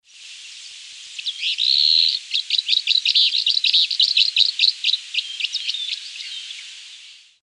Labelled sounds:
Yellow-billed Tit-Tyrant (Anairetes flavirostris)
- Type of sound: song
- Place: Ruinas de Quilmes, Tucuman, Argentina
- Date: 1995-01-06